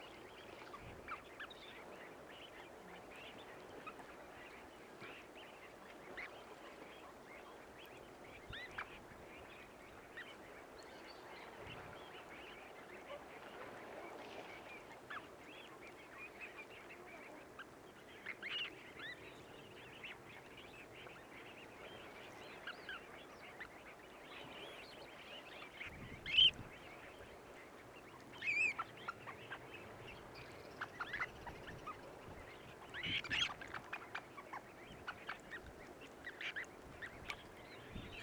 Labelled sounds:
Dunlin (Calidris alpina)